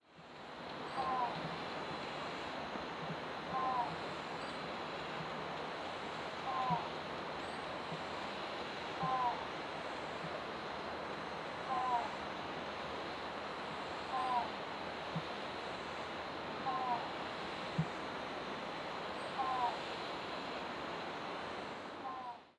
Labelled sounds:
Broad-billed Motmot (Electron platyrhynchum)
- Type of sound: song
- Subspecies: pyrrholaemum
- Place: Hotel El Puente, Villa Tunari, Cochabamba, Bolivia
- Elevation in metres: 340
- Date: 2015-09-09 08:00